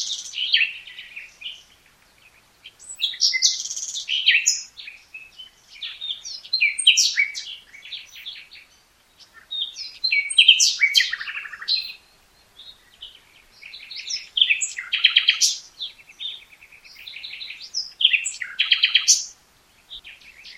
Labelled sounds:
Common Nightingale (Luscinia megarhynchos)
- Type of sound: song